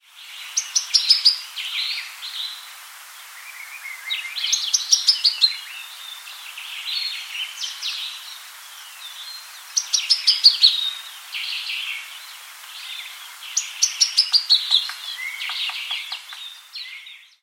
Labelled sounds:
Ashy Flycatcher (Muscicapa caerulescens)
- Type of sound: song
- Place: Southwell, near Grahamstown, Western District, Eastern Cape, South Africa
- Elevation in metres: 220
- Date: 2017-10-24 10:50